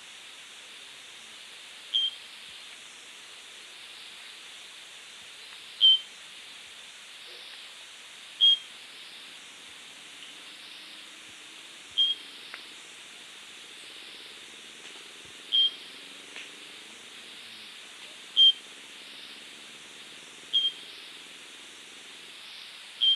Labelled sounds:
Fiery-capped Manakin (Machaeropterus pyrocephalus)
- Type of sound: song